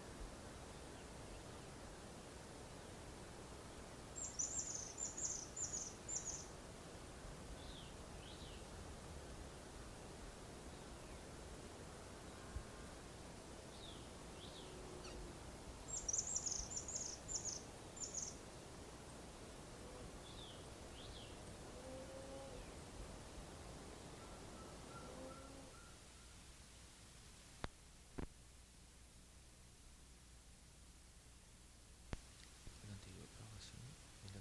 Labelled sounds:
Black-capped Tyrannulet (Phyllomyias nigrocapillus)